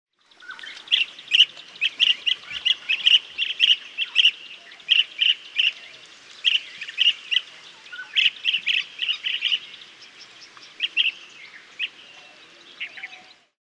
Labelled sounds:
Blue-tailed Bee-eater (Merops philippinus)
- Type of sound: call
- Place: Yala National Park, Sri Lanka
- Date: 2016-03-26 9:00